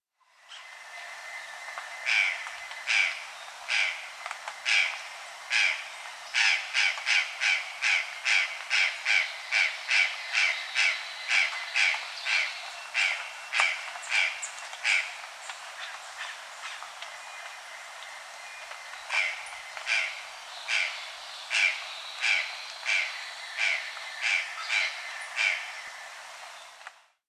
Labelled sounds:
Purplish Jay (Cyanocorax cyanomelas)
- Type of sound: call
- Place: Pantiacolla Lodge, Madre de Dios, Peru
- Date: 2009-07-27 07:00
- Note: ID certainty 100%. (Archiv. tape 545 side A track 34 seq. A)